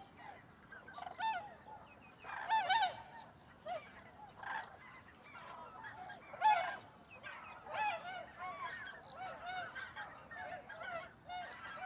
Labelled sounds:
Tundra Swan (Cygnus columbianus)
- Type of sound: call